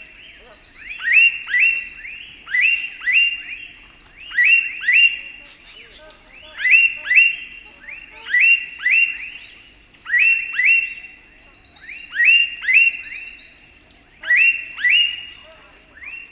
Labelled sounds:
Blue-faced Honeyeater (Entomyzon cyanotis)
- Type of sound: song